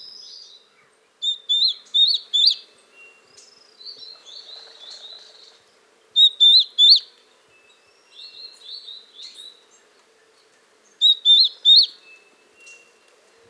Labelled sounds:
Masked Gnatcatcher (Polioptila dumicola)